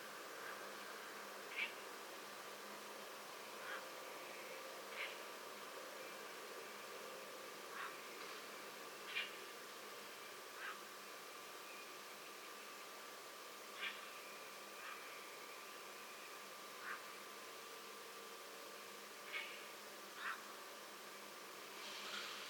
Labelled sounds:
Purple Heron (Ardea purpurea)
- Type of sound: nocturnal flight call